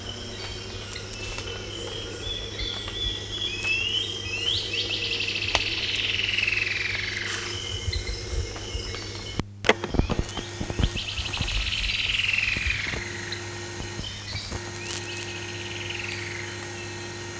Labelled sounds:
Bluish-slate Antshrike (Thamnomanes schistogynus)
- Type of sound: song
- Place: Cocha Cashu Biological Station, Manu National Park, Peru
- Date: 2001-09-06
- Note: two loudsongs. Habitat: Evergreen lowland forest, Flood plain forest. Ref: CC6A166